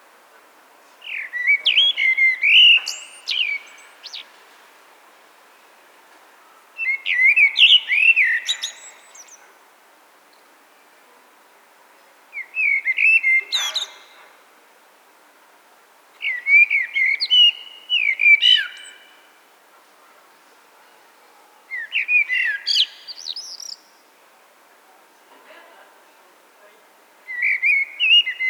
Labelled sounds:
Common Blackbird (Turdus merula)
- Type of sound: song
- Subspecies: merula
- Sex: male
- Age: adult
- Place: Paris, Arrondissement de Paris, Île-de-France, France
- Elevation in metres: 50
- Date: 2020-03-18 19:00
- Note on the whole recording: Blackbird singing from an aerial above a courtyard. Distance: ~15m Background noises: young neighbour attempting skateboard tricks Equipment: Sennheiser K6/ME67 + Olympus LS-12 Edits: -6dB HPF at 1500Hz